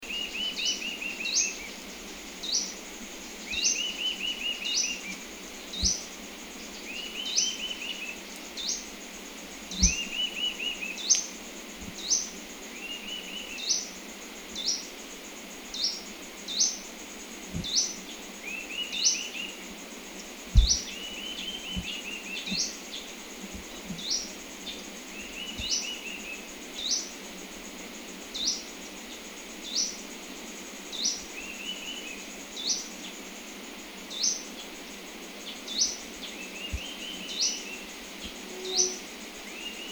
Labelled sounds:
Plain Xenops (Xenops minutus)
- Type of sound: call
- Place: Guarau, Peruibe, Sao Paulo, Brazil
- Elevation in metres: 10
- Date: 2012-07-20 12:30